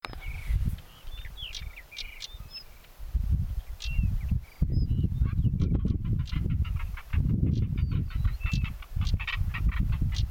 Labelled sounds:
African Stonechat (Saxicola torquatus)
- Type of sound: song
- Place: graasland areas, Biddulphsberg, Free State, South Africa
- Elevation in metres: 1600
- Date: 2018-09-21 06:30